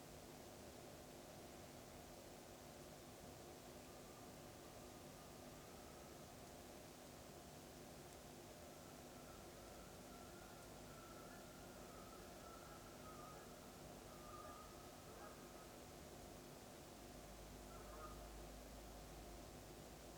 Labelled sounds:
Canada Goose (Branta canadensis)
- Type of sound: flight call, nocturnal flight call
- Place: Wijk bij Duurstede, Utrecht, Netherlands
- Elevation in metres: 4
- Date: 2020-03-24 2:00
- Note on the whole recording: Nocturnal migration. Recorded from backyard. Olympus LS12 with 2 Primo EM172 mics. ID: see e.g. XC541535